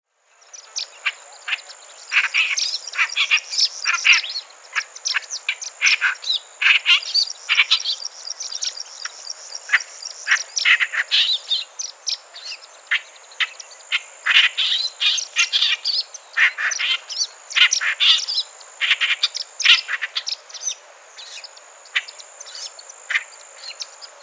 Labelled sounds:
Clamorous Reed Warbler (Acrocephalus stentoreus)
- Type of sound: Song
- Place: Rubish dump Quriyat, Oman
- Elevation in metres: 50
- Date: 2012-12-18 08:50